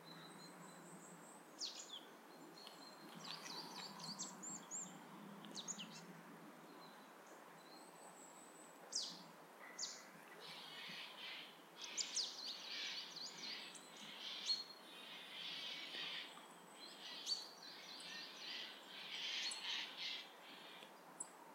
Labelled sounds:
Marsh Tit (Poecile palustris)
- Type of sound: call